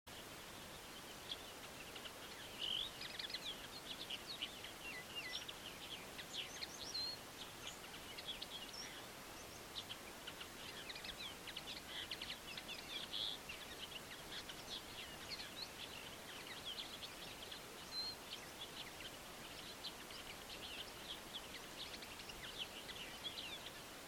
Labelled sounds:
Common Linnet (Linaria cannabina)
- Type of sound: call, subsong
- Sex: male
- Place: arroyo algarbe, hinojos, huelva, andalucía, Spain
- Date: 2015-12-10
- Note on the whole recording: Songscape de pardillo. Este lugar es un rico mosaico de ecosistemas cuyo cordón umbilical es un cauce de arroyo ahora seco por la falta de lluvias que hemos tenido este otoño. Hay alguna alameda con árboles de sorprendente tamaño, carrizal y tarajal, pero la mayor parte de la vegetación de las orillas ha desaparecido por la acción de los agricultores. Más allá hay una serie de eriales, viñedos, cercados de ganado, pinares, y restos de bosques de quercíneas. Las grabaciones han sido realizadas en un pequeño cauce afluente del arroyo principal que debe tener un manantial por lo cual es el único lugar que ofrece agua disponible en una gran distancia. Por este motivo hay allí montones de pajarillos que por la tarde se congregan para bañarse y beber. Otro motivo es que la vegetación riparia formada por un denso zarzal y zonas de carrizo se ha respetado